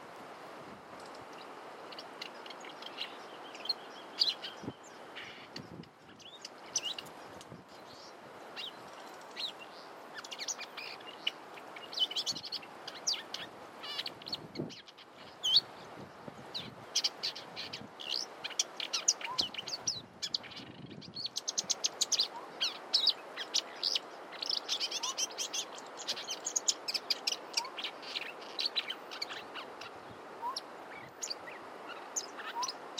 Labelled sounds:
Marsh Warbler (Acrocephalus palustris)
- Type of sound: song